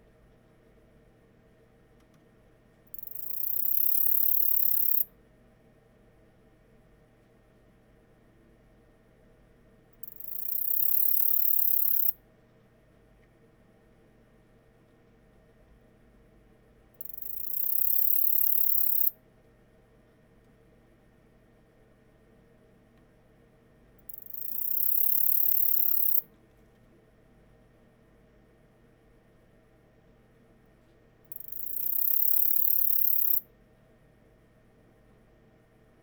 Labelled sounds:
Greek Predatory Bush-cricket (Saga hellenica)
- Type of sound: calling song